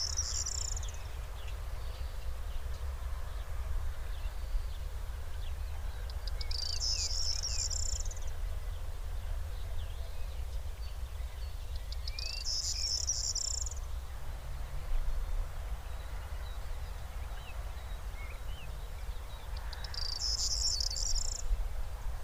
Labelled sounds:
Corn Bunting (Emberiza calandra)
- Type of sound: song